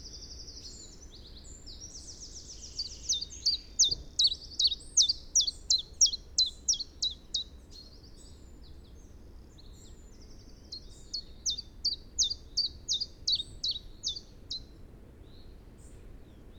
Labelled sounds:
Common Chiffchaff (Phylloscopus collybita)
- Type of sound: song